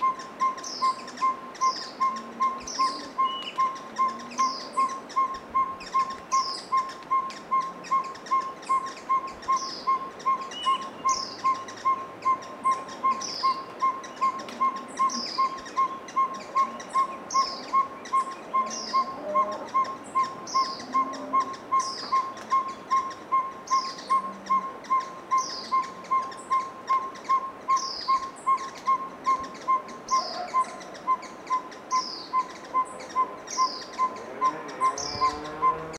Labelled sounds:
Costa Rican Pygmy Owl (Glaucidium costaricanum)
- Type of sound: song